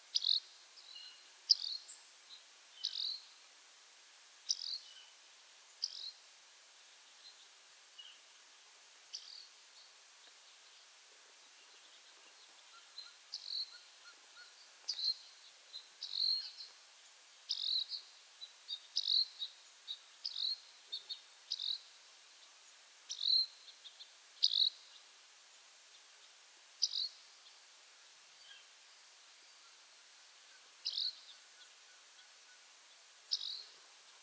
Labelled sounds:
Rock Wren (Salpinctes obsoletus)
- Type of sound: call